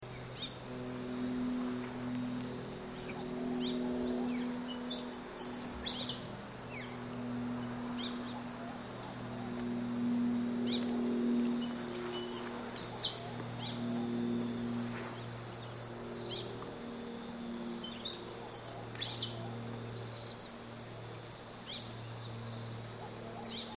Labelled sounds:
White-breasted Woodswallow (Artamus leucorynchus)
- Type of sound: begging call, call
- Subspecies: leucopygialis
- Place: Bilambil Heights, New South Wales, Australia
- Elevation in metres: 0
- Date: 2016-12-31 07:30